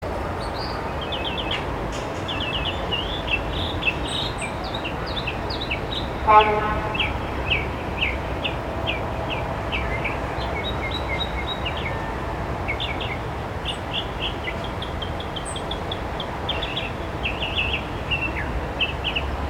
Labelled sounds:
Northern Mockingbird (Mimus polyglottos)
- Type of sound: song
- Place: Santiago De Los Caballeros, Santiago, Dominican Republic
- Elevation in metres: 150
- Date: 2015-01-27 10:00